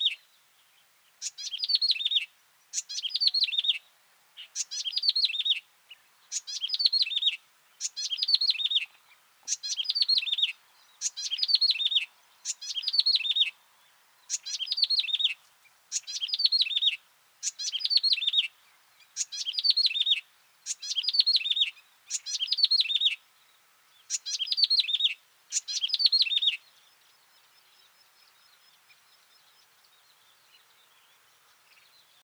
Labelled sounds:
Yellow-bellied Prinia (Prinia flaviventris)
- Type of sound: song